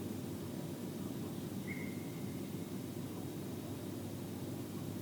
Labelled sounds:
European Nightjar (Caprimulgus europaeus)
- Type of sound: call, flight call
- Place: Abrantes NFC1, Portugal
- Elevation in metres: 160
- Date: 2018-08-30 01:00